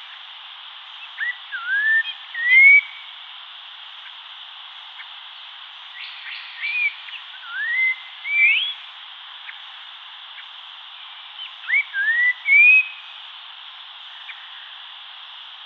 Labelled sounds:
Tanzanian Illadopsis (Illadopsis distans)